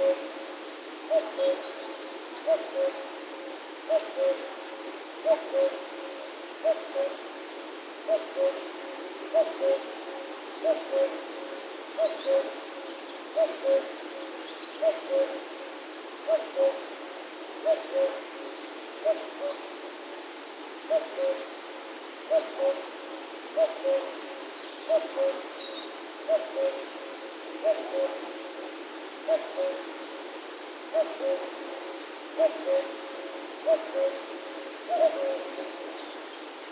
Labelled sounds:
Common Cuckoo (Cuculus canorus)
- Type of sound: song